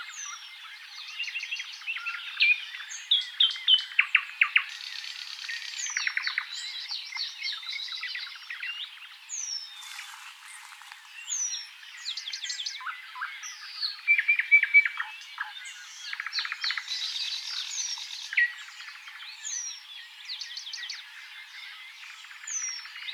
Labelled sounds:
Eurasian Penduline Tit (Remiz pendulinus)
- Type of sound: call